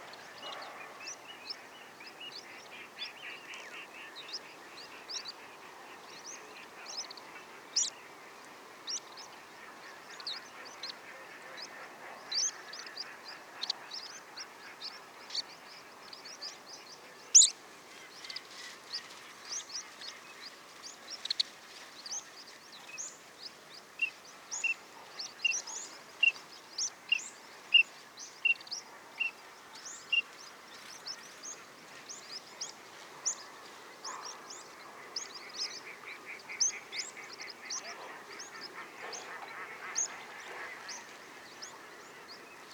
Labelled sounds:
Lapland Longspur (Calcarius lapponicus)